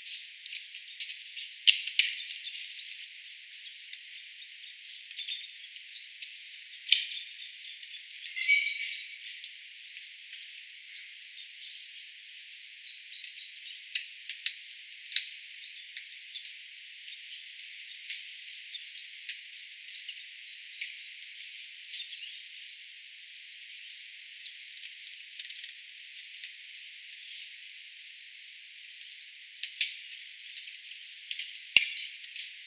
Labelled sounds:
Red Crossbill (Loxia curvirostra)
- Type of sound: song